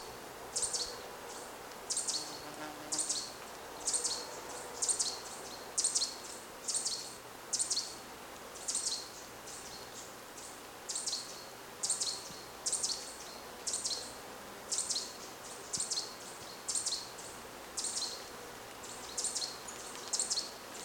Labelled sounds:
Lesser Violetear (Colibri cyanotus)
- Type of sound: song
- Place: Colonia Tovar area, Aragua, Venezuela
- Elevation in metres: 1800
- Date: 1992-04-05
- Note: ID certainty 100%. (Archiv. tape 2 side A track 5 seq. A)